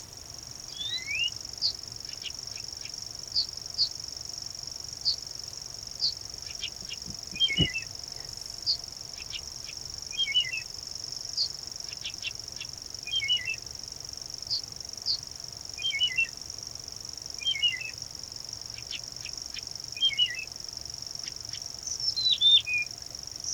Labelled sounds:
Thrush Nightingale (Luscinia luscinia)
- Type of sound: song